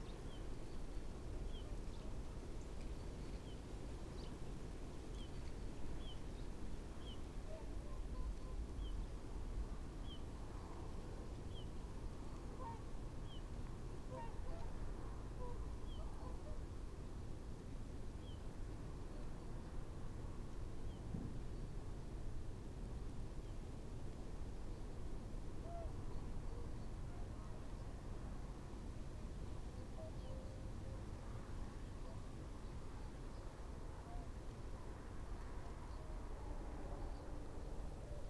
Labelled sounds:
Whooper Swan (Cygnus cygnus)
- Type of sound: flight call